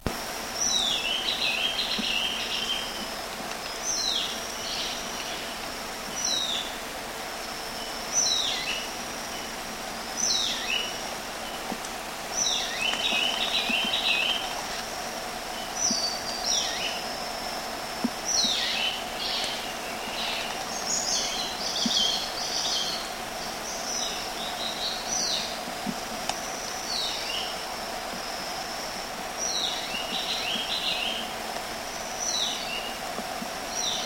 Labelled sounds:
Dusky Broadbill (Corydon sumatranus)
- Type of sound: song
- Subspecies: brunnescens
- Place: Sabah; Gunung Danum, Malaysia
- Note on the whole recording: Previously published on AVoCet as AV4997. Certainty: 100%. ID determined by: not specifically indicated; recordist normally sees birds recorded and indicates if any question; very like XC 33556. GPS: rough estimate from Google Earth. Recorded Jun 1989